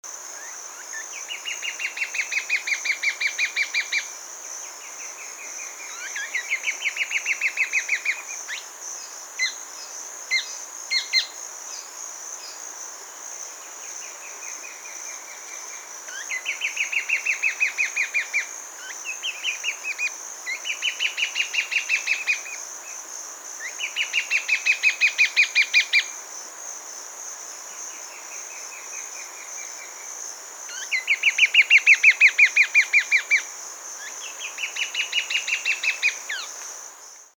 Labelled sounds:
White-flanked Antwren (Myrmotherula axillaris)
- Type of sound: call, song
- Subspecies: axillaris
- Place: Pousada Thaimaçu. Rio São Benedito, Brazil
- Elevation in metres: 180
- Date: 2003-04-12 06:31